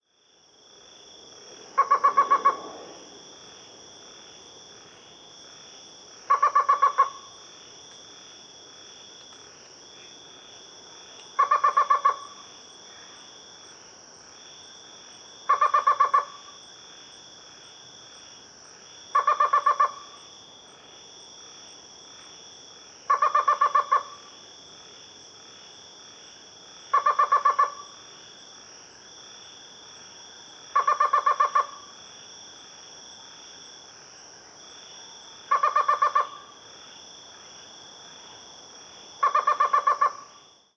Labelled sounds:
Red-legged Crake (Rallina fasciata)
- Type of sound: song
- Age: adult
- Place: BirdLife International (Asia) Office, Singapore
- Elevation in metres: 10
- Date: 2021-04-08 11:00